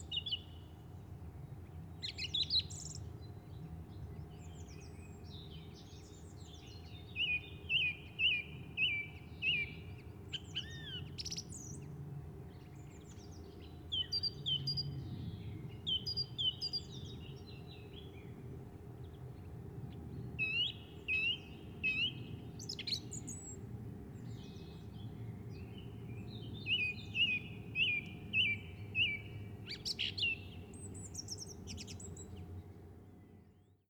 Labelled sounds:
Song Thrush (Turdus philomelos)
- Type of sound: song